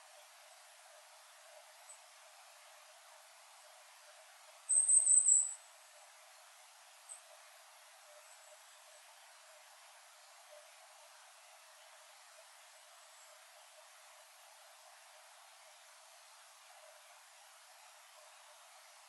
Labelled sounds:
Goldcrest (Regulus regulus)
- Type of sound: call